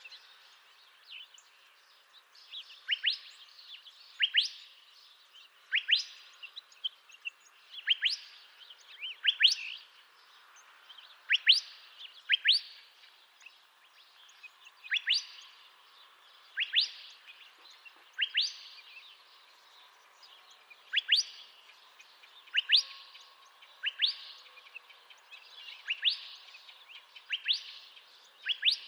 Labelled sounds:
Curve-billed Thrasher (Toxostoma curvirostre)
- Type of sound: call